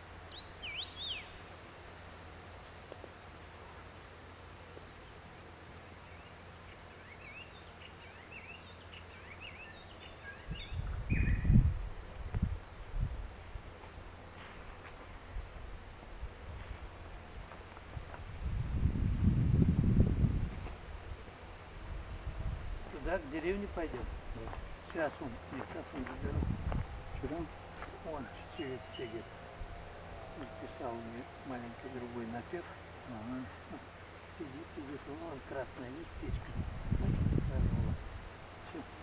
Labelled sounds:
Common Rosefinch (Carpodacus erythrinus)
- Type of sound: song